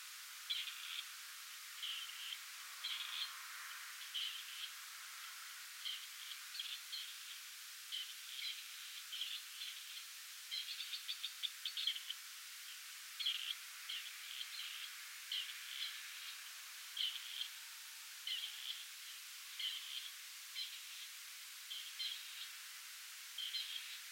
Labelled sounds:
Grey Partridge (Perdix perdix)